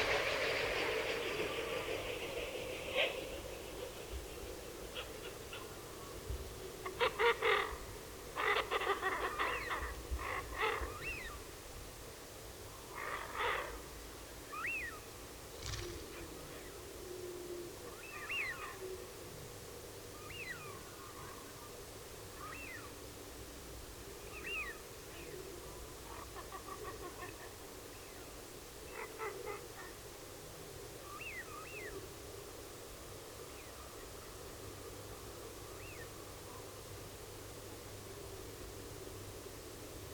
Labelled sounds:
Eurasian Wigeon (Mareca penelope)
- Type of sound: call
- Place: Tjele, Viborg Municipality, Central Denmark Region, Denmark
- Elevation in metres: 10
- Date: 2022-09-24 01:00